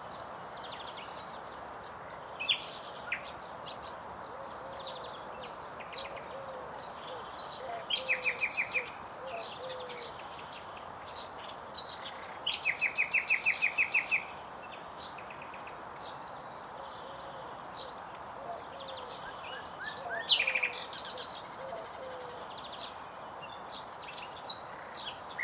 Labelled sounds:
Common Nightingale (Luscinia megarhynchos)
- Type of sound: song